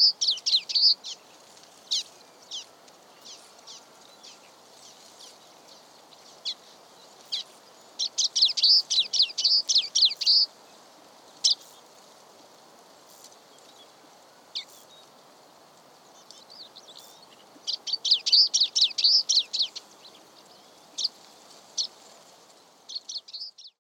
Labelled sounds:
Common Waxbill (Estrilda astrild)